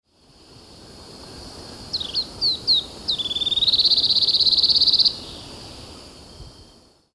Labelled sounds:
Foothill Elaenia (Myiopagis olallai)
- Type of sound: song
- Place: Zamora-Chinchipe: Río Bombuscaro, Ecuador
- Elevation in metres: 1000
- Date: 2002-07-16 09:00